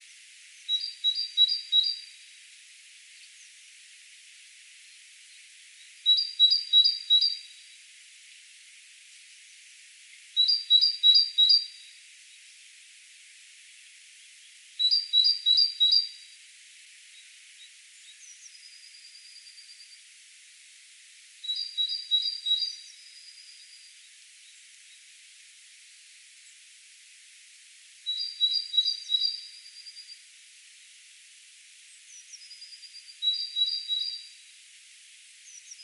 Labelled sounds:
Great Tit (Parus major)
- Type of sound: song
- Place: Augsburg, Siebentischwald, (FeWe), Germany
- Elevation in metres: 500
- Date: 2013-12-30 09:00